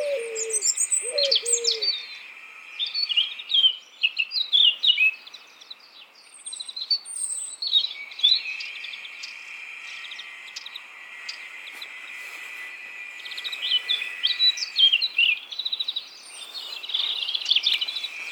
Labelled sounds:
Eurasian Collared Dove (Streptopelia decaocto)
- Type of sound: call